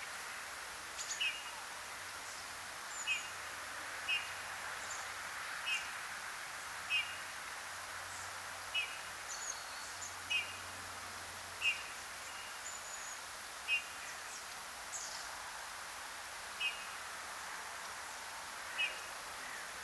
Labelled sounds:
Eurasian Bullfinch (Pyrrhula pyrrhula)
- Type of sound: call